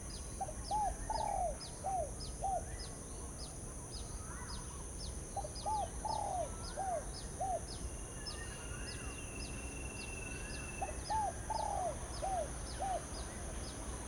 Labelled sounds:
Spotted Dove (Spilopelia chinensis)
- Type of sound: song
- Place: Kranji Marshes, Singapore
- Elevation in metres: 10
- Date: 2023-03-19 07:36
- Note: one pair seen